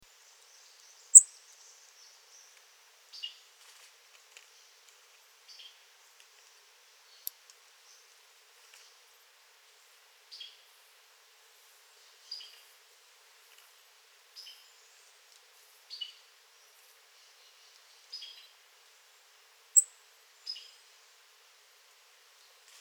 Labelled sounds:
Fiery-throated Fruiteater (Pipreola chlorolepidota)
- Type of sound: call
- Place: Quebrada Mishquiyacu, Moyobamba, San Martin, Peru
- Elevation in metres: 1050
- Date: 2009-12-20 11:40
- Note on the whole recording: From a male at close range